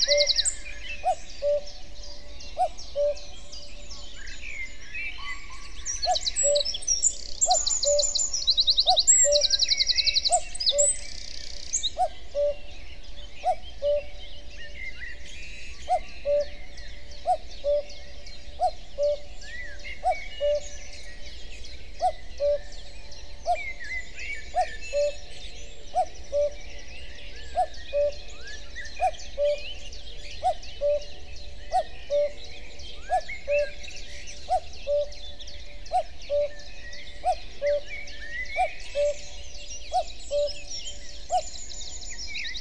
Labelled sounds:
Common Cuckoo (Cuculus canorus)
- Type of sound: song